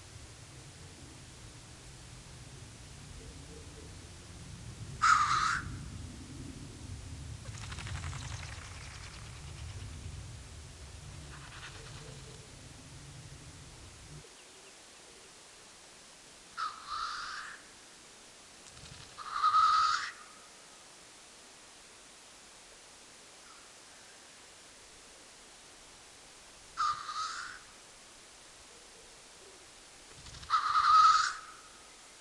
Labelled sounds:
Black Grouse (Lyrurus tetrix)
- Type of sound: song